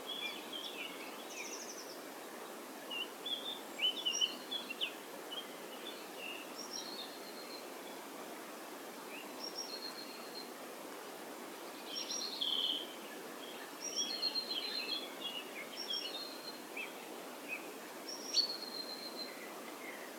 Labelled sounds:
Eurasian Blue Tit (Cyanistes caeruleus)